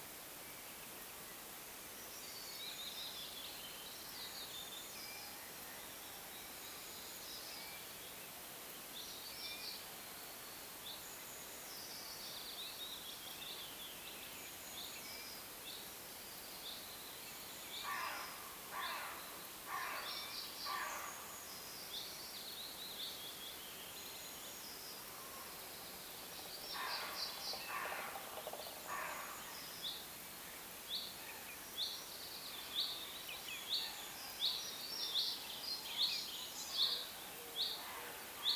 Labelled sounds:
Common Crane (Grus grus)
- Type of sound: alarm call